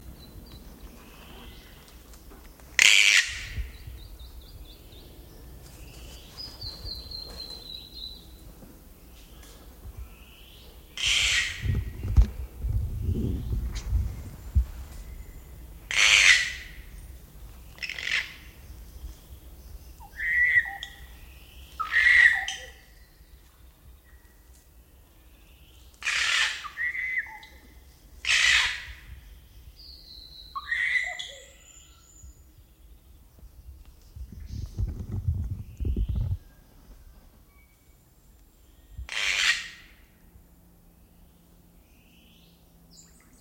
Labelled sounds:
New Zealand Kaka (Nestor meridionalis)
- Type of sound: call
- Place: Mangakino, Otorohanga District, Waikato, New Zealand
- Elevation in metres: 550
- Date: 2020-01-21 07:00